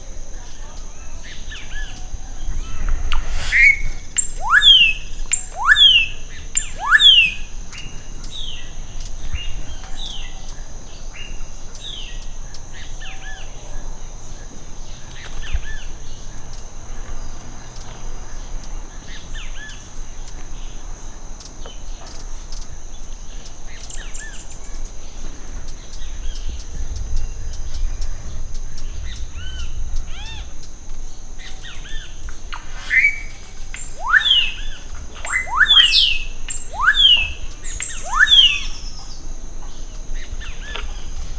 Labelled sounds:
Melodious Blackbird (Dives dives)
- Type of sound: song